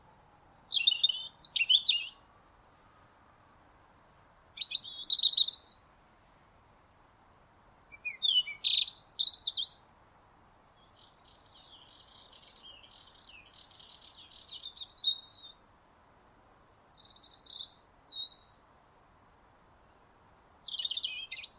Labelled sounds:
European Robin (Erithacus rubecula)
- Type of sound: song
- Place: Sete Fontes, São Victor (near Braga) Braga, Portugal
- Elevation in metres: 220
- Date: 2024-04-09 11:34